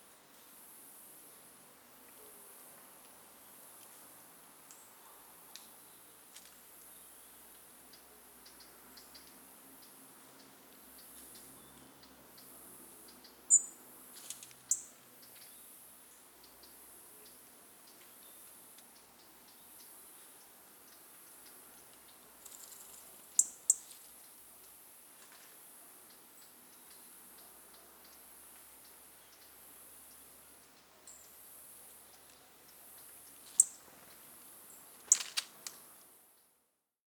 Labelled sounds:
European Robin (Erithacus rubecula)
- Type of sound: call